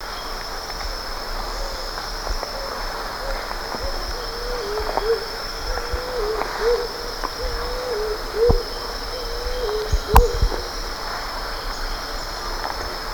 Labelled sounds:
Black-naped Fruit Dove (Ptilinopus melanospilus)
- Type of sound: song
- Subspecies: melanauchen
- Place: Flores, Raren, Indonesia
- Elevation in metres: 450
- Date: 1997-08-10